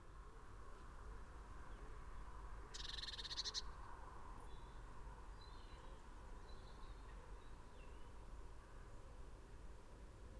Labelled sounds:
Eurasian Blue Tit (Cyanistes caeruleus)
- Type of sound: call
- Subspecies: obscurus
- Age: adult
- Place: Ryedale District (near Helperthorpe), North Yorkshire, England, United Kingdom
- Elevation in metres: 80
- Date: 2021-01-24 07:38
- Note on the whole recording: Blue tit call ... dpa 4060s in parabolic to MixPre3 ... not edited ... background noise ... bird foraging